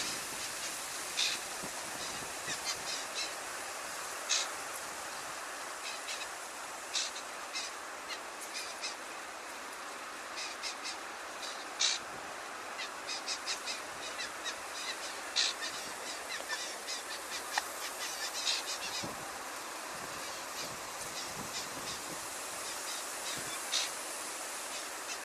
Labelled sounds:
Eurasian Reed Warbler (Acrocephalus scirpaceus)